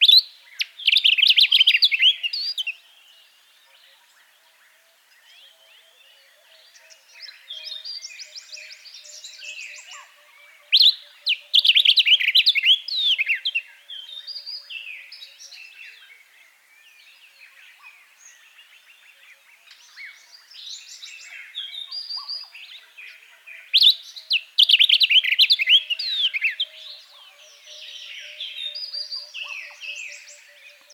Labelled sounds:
Sombre Greenbul (Andropadus importunus)
- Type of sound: song